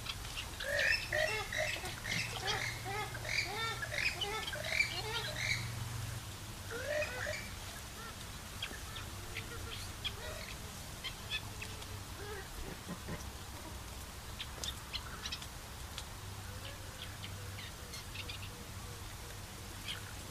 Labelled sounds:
Western Swamphen (Porphyrio porphyrio)
- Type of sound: call